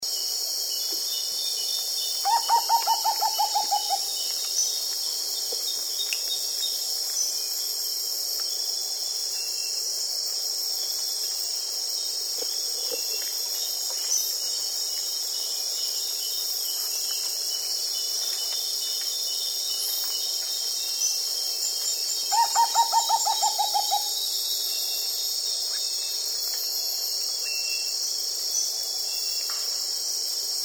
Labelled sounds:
Rufous Potoo (Nyctibius bracteatus)
- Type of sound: song
- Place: PN Jau 2, State of Amazonas, Brazil
- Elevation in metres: 20
- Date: 2015-09-14 04:30
- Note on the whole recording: Response to playback from a bird perched about 3m up in understory of low terra firme forest. Simultaneously recorded by Bret Whitney